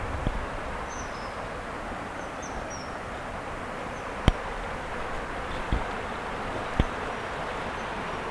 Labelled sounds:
Common Kingfisher (Alcedo atthis)
- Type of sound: call
- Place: la bergerie / Aniane, France
- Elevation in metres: 68
- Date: 2023-02-27 15:30